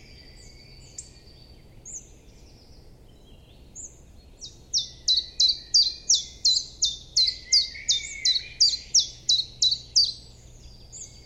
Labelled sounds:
Common Chiffchaff (Phylloscopus collybita)
- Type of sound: song